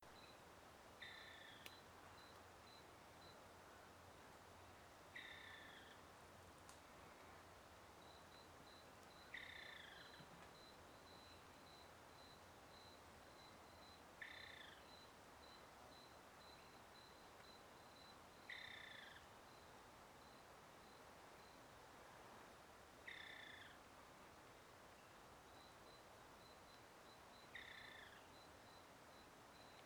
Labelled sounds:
Collared Trogon (Trogon collaris)
- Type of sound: call
- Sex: female
- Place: Reserva Manguala Limona (El Romeral), Colombia
- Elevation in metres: 2200
- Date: 2017-10-26 09:00
- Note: Hembra perchada